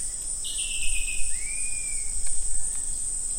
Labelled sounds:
Elegant Woodcreeper (Xiphorhynchus elegans)
- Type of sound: song
- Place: AM-354, Km 18, Amazonas, Brazil
- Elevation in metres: 40
- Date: 2017-09-08 15:15
- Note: On the trail by the road, looking for the Blue-backed Manakin